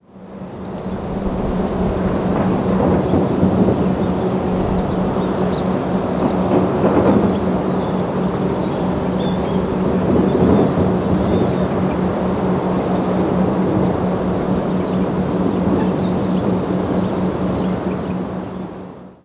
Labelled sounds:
Hawfinch (Coccothraustes coccothraustes)
- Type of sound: flight call
- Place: Outeiro de S. Pedro, São João (near Abrantes), Abrantes, Santarém District, Portugal
- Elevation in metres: 130
- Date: 2013-10-10 08:00
- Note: Olivegrove. Small flock calling in flight. Record amplified